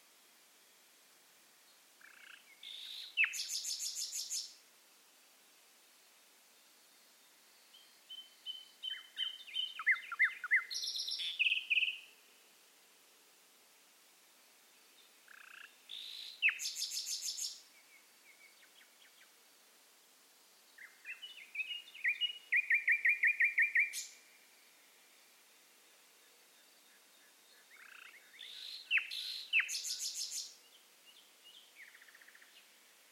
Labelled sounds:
Common Nightingale (Luscinia megarhynchos)
- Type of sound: song